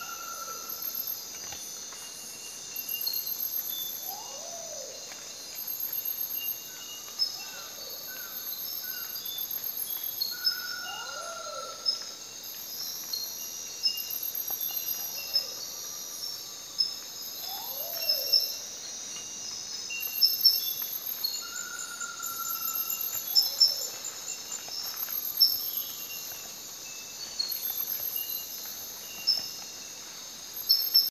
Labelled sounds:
Long-tailed Potoo (Nyctibius aethereus)
- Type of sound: call